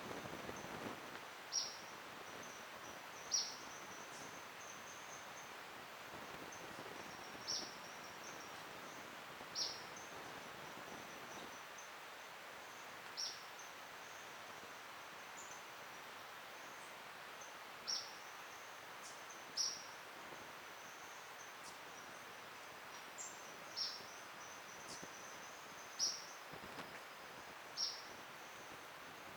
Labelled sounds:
Ornate Flycatcher (Myiotriccus ornatus)
- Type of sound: call